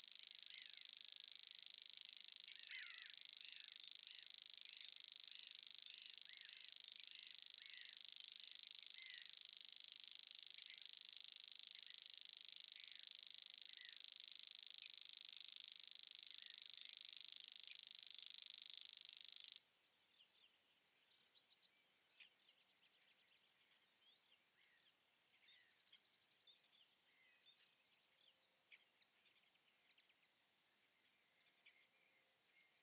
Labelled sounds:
Common Grasshopper Warbler (Locustella naevia)
- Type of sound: song